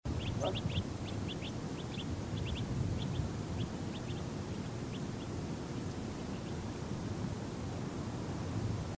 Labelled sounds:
Citron-headed Yellow Finch (Sicalis luteocephala)
- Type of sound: flight call, flight calls from flock
- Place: Bolivia Cochabamba: SE Arani, Bolivia
- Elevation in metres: 3400
- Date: 1987-04-16